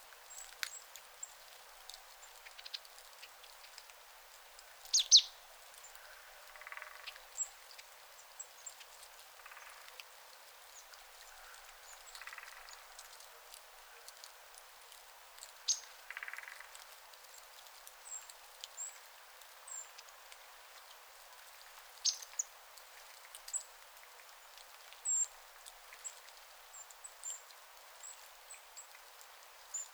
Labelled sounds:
Marsh Tit (Poecile palustris)
- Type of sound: call